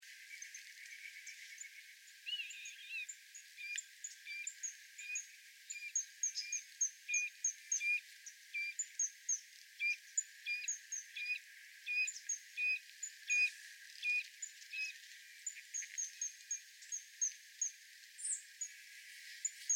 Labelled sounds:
Swainson's Hawk (Buteo swainsoni)
- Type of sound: call
- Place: San Simon, Cochise County, Arizona, United States
- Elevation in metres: 1300
- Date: 2019-08-30 17:23